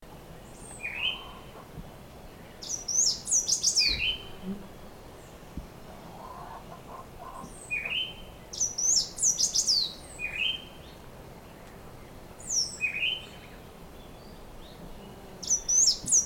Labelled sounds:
Dusky-headed Brushfinch (Atlapetes fuscoolivaceus)
- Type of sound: song
- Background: Henicorhina leucophrys (slow songs)
- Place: PNN Cueva de los Guácharos, Acevedo, Huila, Colombia
- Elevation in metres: 1810
- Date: 2001-11-01